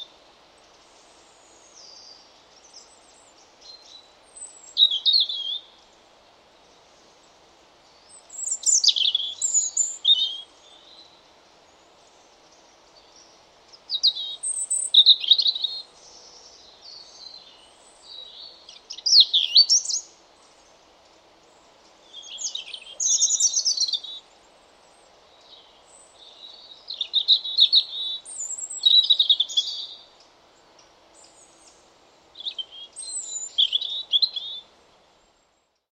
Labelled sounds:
European Robin (Erithacus rubecula)
- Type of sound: song